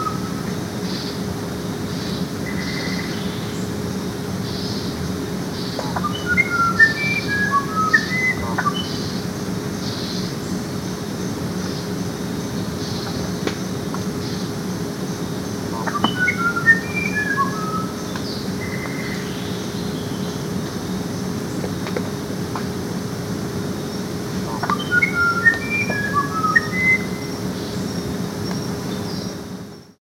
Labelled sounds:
Musician Wren (Cyphorhinus arada)
- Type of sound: song